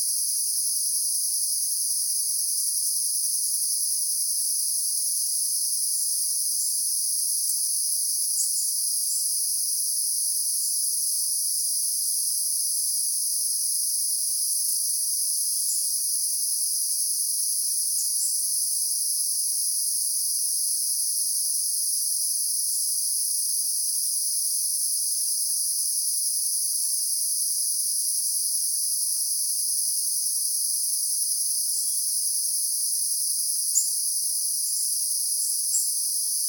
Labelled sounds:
Black-and-white Warbler (Mniotilta varia)
- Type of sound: call